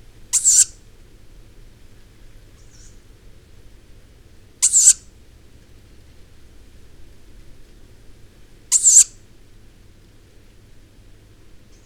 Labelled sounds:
Tawny Owl (Strix aluco)
- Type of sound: call